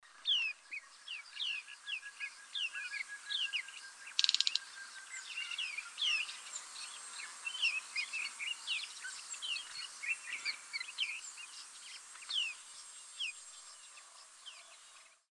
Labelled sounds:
Broad-ringed White-eye (Zosterops eurycricotus)